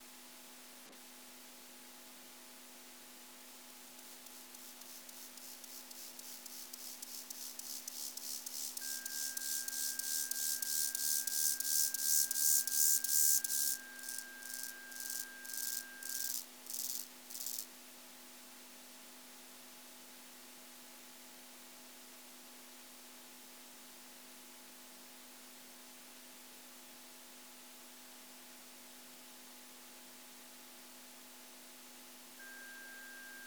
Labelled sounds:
Chorthippus mollis
- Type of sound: calling song
- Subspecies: ignifer
- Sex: male
- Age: adult
- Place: Südtirol, Pustertal, Schabs – Aicha, Italy
- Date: 1991-08-06
- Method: studio recording